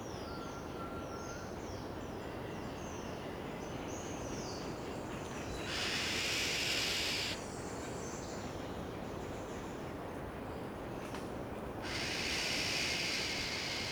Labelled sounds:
Seychelles Magpie-Robin (Copsychus sechellarum)
- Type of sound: call